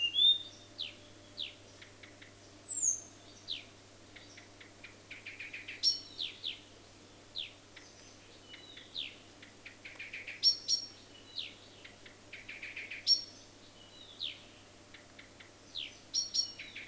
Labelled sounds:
Blyth's Reed Warbler (Acrocephalus dumetorum)
- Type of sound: imitation, song
- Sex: male
- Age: adult
- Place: Vändra, Põhja-Pärnumaa Rural Municipality, Pärnu maakond, Estonia
- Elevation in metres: 40
- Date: 2023-06-05 02:00
- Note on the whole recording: 13th BRW! There were 2 more audios I had recorded but these took much longer to upload because I was demotivated for months due of not getting much recordings of BRWs end of season... and most birds were inaccessible. This is Vidoo, one of the shortest audios I have recorded because the bird left :'). I couldn't get a better recording any other night because it did not wanna sing anymore D: I used playback to activate it, but he did like 2 second song snippets and didn't sing. My recordings are always around 1 hour or so long, to get MAXIMUM epic moments from their songs, as sometimes they make certain unique parts maybe 2x a time so it is always cool to get lots of different mimicries and epic tempos recorded! Sometimes I can't get more than 30 minutes because time ran out or weather was bad and had to get as much as I could. But usual goal is atleast 1h, as I don't wanna miss any cool parts!!! This one is uploaded for archiving reason as it's still unique BRW from others and I am glad I got as much as the bird allowed <3. Cleaned audio from self made noise and sometimes shortened pauses. Used Tascam DR-05x to record this with barabol what has Videomic Me mic attached to my Tascam